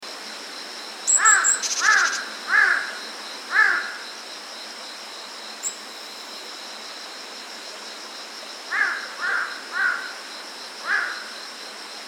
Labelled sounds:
Japanese Tit (Parus minor)
- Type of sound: call
- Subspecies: okinawae
- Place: Oku area, Kunigami, Okinawa Prefecture, Japan
- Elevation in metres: 190
- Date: 2013-06-14 07:45